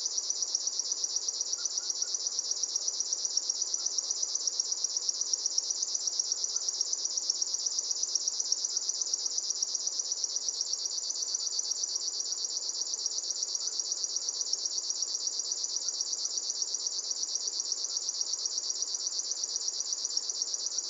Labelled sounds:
River Warbler (Locustella fluviatilis)
- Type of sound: song